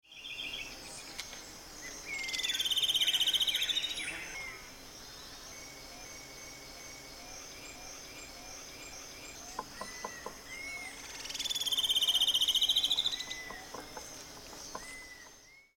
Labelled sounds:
Cinereous Becard (Pachyramphus rufus)
- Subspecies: rufus
- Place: Awala-Yalimapo, digue, French Guiana
- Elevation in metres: 2
- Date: 2008-07-14
- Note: vocalisation of a female